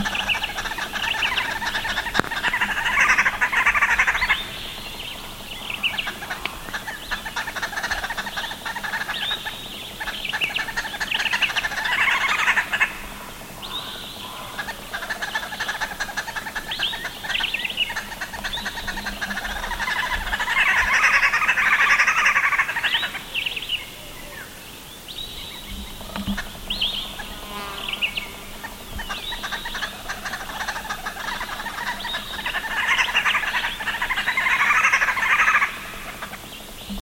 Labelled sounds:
Green Wood Hoopoe (Phoeniculus purpureus)
- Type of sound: call
- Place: Port Alfred, Western District, Eastern Cape, South Africa
- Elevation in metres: 110
- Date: 2016-07-09 12:30
- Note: Two birds seen calling from a well wooded valley in winter